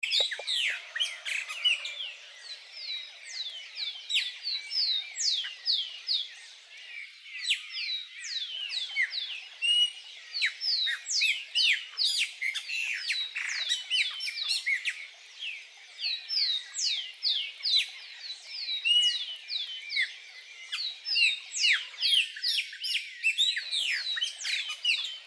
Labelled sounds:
Chopi Blackbird (Gnorimopsar chopi)
- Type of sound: song
- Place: São Luiz do Paraitinga, São Paulo, Brazil
- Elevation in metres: 1000
- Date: 2013-11-14 07:30